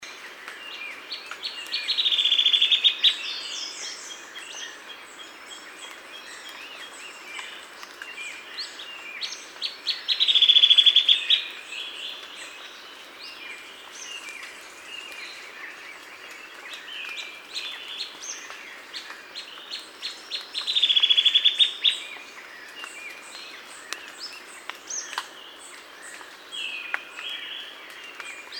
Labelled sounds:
Lesser Woodcreeper (Xiphorhynchus fuscus)
- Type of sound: song
- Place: Parque do Zizo, Sao Paulo state, Brazil
- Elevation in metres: 700
- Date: 2006-11-10 05:43
- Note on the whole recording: Humid forest - in bamboo